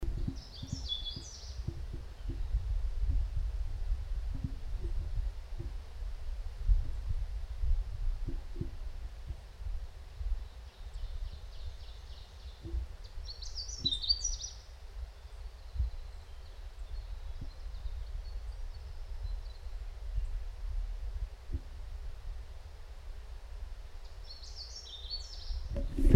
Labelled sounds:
Canada Warbler (Cardellina canadensis)
- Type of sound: song
- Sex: male
- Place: Opportunity No. 17 (near Slave Lake), Division No. 17, Alberta, Canada
- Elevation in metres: 550
- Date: 2014-06-05 08:08